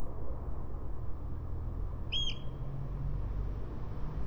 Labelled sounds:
Eurasian Oystercatcher (Haematopus ostralegus)
- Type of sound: nocturnal flight call
- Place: Tacumshin Lake (East End), County Wexford, Ireland
- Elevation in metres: 0
- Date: 2022-11-18 20:00